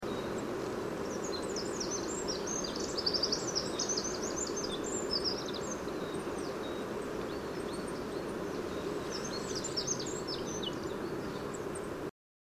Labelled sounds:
Eurasian Wren (Troglodytes troglodytes)
- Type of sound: song
- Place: Pilat Natural Regional Park (near Pélussin), Loire, Auvergne-Rhône-Alpes, France
- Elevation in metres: 1100
- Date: 2018-10-21 08:30
- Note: Chant incomplet. Chant de fin de saison!